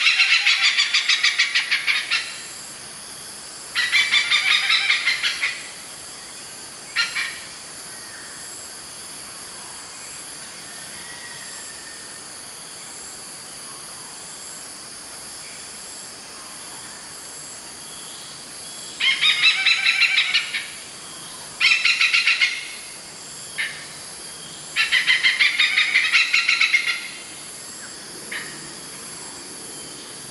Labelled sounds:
Oriental Pied Hornbill (Anthracoceros albirostris)
- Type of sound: flight call